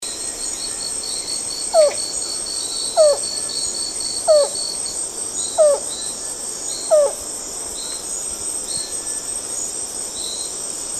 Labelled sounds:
Amazonian Antpitta (Hylopezus berlepschi)
- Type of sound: song
- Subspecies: yessupi
- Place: Amazonia Lodge, Peru
- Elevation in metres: 500
- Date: 2009-11-25 17:00